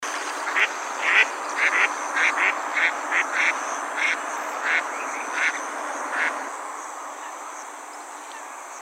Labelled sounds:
Indian Spot-billed Duck (Anas poecilorhyncha)
- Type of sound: flight call
- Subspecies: poecilorhyncha
- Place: Vena Reservoir, Rohana, Nagpur, Maharashtra, India
- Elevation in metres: 340
- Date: 2014-01-25 17:07
- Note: Small group in flight